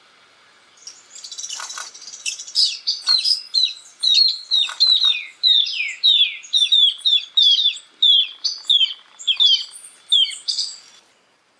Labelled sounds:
Orange-eyed Thornbird (Phacellodomus erythrophthalmus)
- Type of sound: song
- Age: adult
- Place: Tremembé, São Paulo, Brazil
- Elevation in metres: 700
- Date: 2021-09-22 16:15